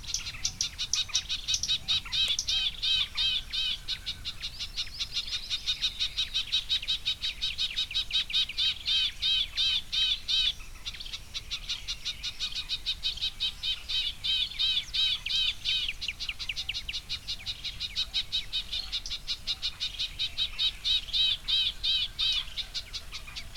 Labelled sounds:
Grey-eyed Greenlet (Hylophilus amaurocephalus)
- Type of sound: song